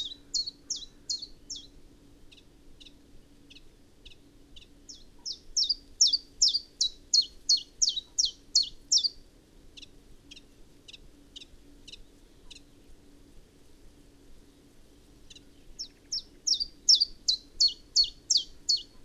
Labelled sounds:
Common Chiffchaff (Phylloscopus collybita)
- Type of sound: song